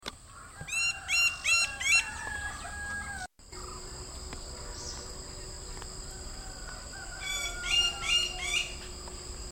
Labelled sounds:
Rufous Woodpecker (Micropternus brachyurus)
- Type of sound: call
- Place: Manipal, India
- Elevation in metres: 117
- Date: 2011-12-07 07:15